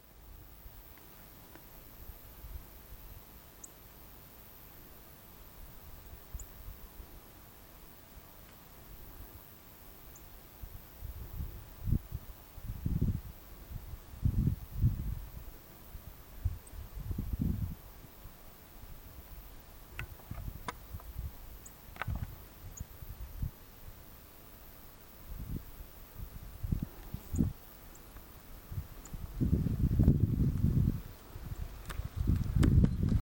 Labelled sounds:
Little Bunting (Emberiza pusilla)
- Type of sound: call
- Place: Hornisgrinde, Ortenaukreis, Baden-Württemberg, Germany
- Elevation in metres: 1200
- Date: 2020-09-21 11:30